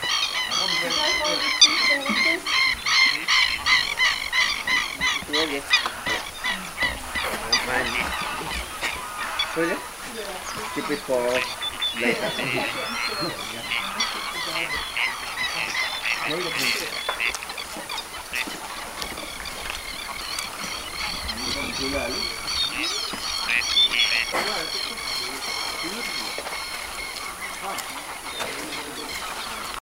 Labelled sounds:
Grey-headed Lapwing (Vanellus cinereus)